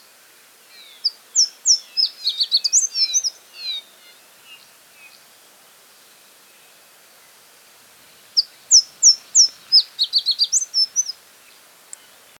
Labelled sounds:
Purple-banded Sunbird (Cinnyris bifasciatus)
- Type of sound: song